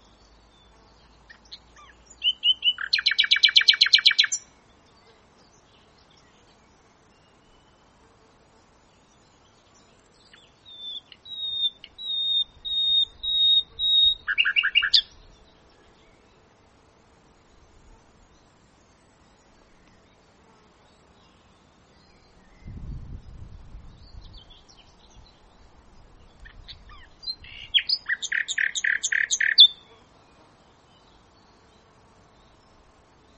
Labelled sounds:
Common Nightingale (Luscinia megarhynchos)
- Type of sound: song